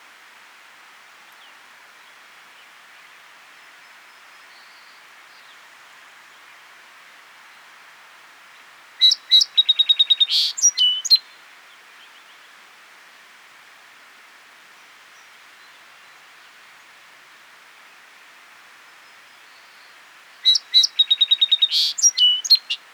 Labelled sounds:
Song Sparrow (Melospiza melodia)
- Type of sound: song